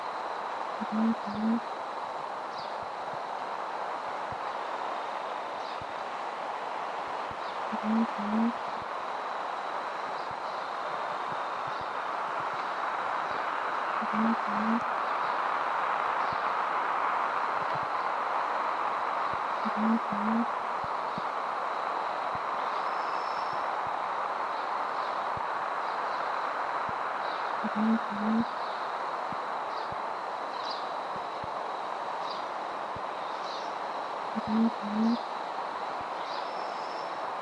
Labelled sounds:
Dark-backed Imperial Pigeon (Ducula lacernulata)
- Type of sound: song
- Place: Kelimutu, Kabupaten Ende, Nusa Tenggara Timur, Indonesia
- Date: 1998-08-26